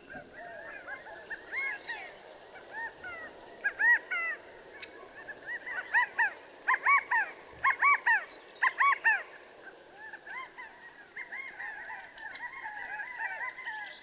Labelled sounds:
California Quail (Callipepla californica)